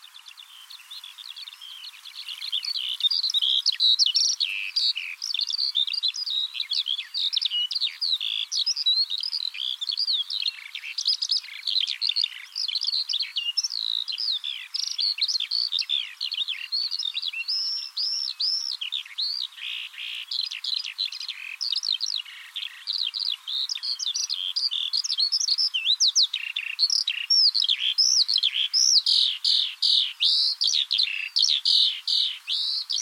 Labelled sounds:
Eurasian Skylark (Alauda arvensis)
- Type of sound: song
- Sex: male
- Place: Maashorst - Brobbelbies, Netherlands
- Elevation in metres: 20
- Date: 2014-05-31 08:26
- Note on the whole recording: Complete song flight of eurasian skylark. It took off in a meadow right beside my car and app. 1 minute later it landed at almost the same spot